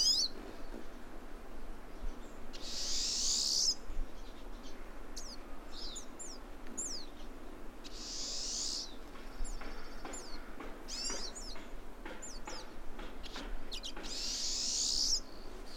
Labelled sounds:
Pine Siskin (Spinus pinus)